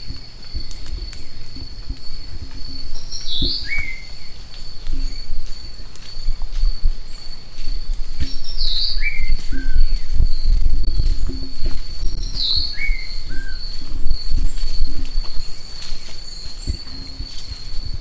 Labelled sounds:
White-breasted Wood Wren (Henicorhina leucosticta)
- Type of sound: song